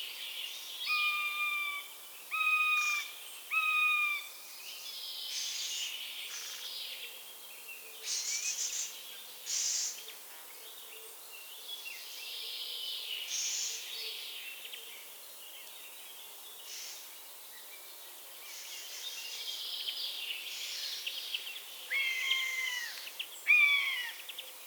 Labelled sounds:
Common Buzzard (Buteo buteo)